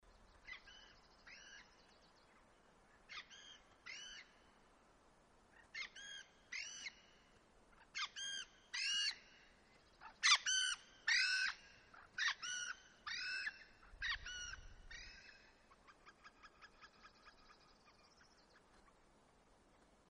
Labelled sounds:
White-tailed Ptarmigan (Lagopus leucura)
- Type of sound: call
- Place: Backside Lake, Denali National Park, Alaska, United States
- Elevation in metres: 863
- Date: 2014-06-13 04:06
- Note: Sparsely-vegetated talus and stream sediment near the base of Mount Church. Site was within close proximity to Backside Lake and the Ruth Glacier